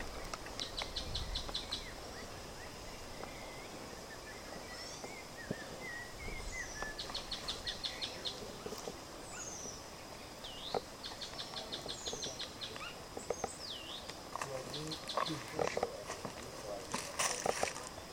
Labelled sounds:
Swamp Flycatcher (Muscicapa aquatica)
- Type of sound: song
- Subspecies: aquatica
- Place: West Gonja, Northern Region, Ghana
- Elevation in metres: 240
- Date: 2018-04-10 11:00
- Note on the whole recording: Singing from a sapling by the waterhole along Samole loop. This nominate race has no breast band whatsoever, plain whitish beneath